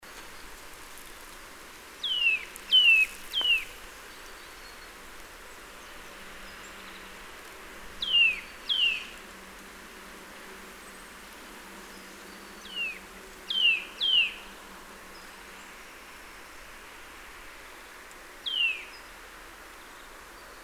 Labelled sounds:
Eurasian Nuthatch (Sitta europaea)
- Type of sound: song
- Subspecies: caesia
- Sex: female
- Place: Warszawa (near Warsaw), Warszawa, Mazowieckie, Poland
- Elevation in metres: 100
- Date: 2013-02-22 15:00
- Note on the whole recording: First days of mating, on the end visiting nest books, male nearby in background